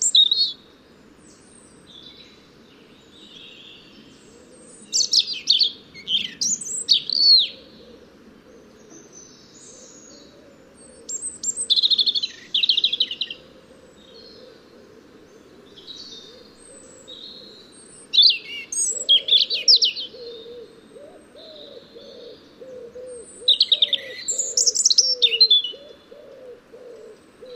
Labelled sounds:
European Robin (Erithacus rubecula)
- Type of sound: song